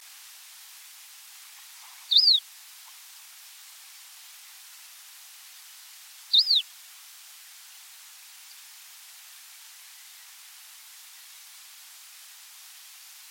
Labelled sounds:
Hume's Short-toed Lark (Calandrella acutirostris)
- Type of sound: call
- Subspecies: tibetana
- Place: Xizang; near the Yellow River on the Tibetan Plateau, China
- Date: 2005-06-09
- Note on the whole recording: Previously published on AVoCet as AV4161. Certainty: 100%. ID determined by: seen. GPS: rough estimate. noise reduction